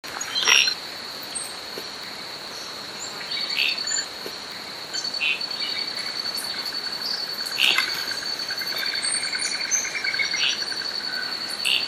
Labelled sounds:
Black-tailed Tityra (Tityra cayana)
- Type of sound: song
- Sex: male
- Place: Nerópolis, Goiás-Fundação Paulo de Tarso, Brazil
- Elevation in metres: 850
- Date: 2018-06-05 8:01